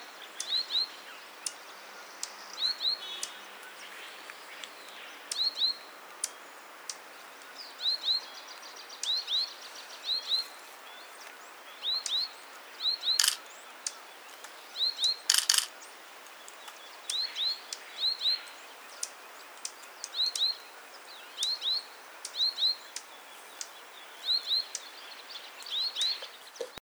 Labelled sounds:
Plumbeous Euphonia (Euphonia plumbea)